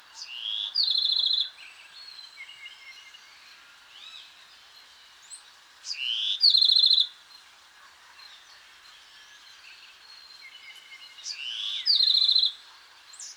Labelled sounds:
Bewick's Wren (Thryomanes bewickii)
- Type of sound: song
- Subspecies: mexicanus
- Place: Oaxaca, San Augustin Etla, terreno de Golf, Mexico
- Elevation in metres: 1700
- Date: 2023-06-02 06:22